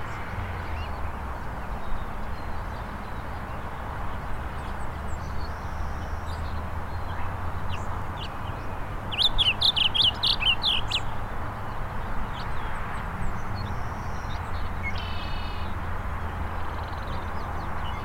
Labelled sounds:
Blue Grosbeak (Passerina caerulea)
- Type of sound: song